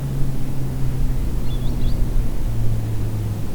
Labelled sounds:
Green Sandpiper (Tringa ochropus)
- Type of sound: flight call
- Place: Amersfoort, Amersfoort, Utrecht, Netherlands
- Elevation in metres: 10
- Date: 2019-04-16 01:45